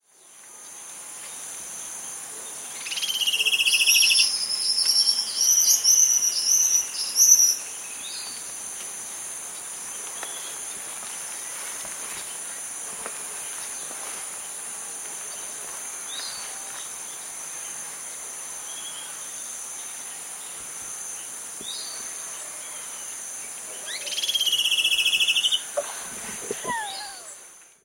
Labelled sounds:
Cinereous Becard (Pachyramphus rufus)
- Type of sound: song
- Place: Roura, Beauséjour, French Guiana
- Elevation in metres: 110
- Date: 2019-10-06 16:00